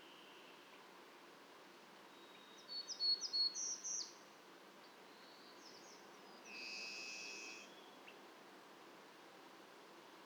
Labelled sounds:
Townsend's Warbler (Setophaga townsendi)
- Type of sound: song